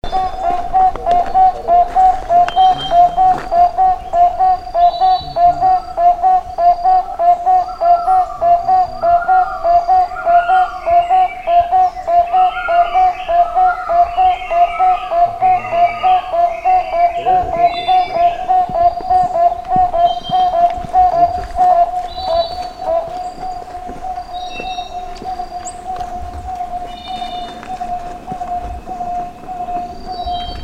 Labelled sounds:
Toucan Barbet (Semnornis ramphastinus)
- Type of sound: song
- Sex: female, male
- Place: Distrito Metropolitano de Quito, Pichincha, Ecuador
- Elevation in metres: 1900
- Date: 2014-07-08 09:30